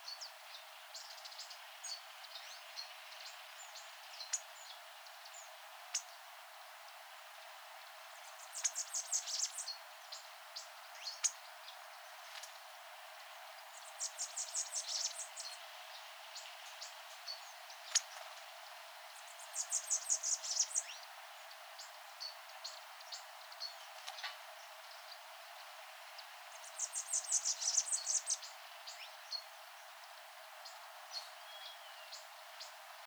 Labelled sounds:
Bananaquit (Coereba flaveola)
- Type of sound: song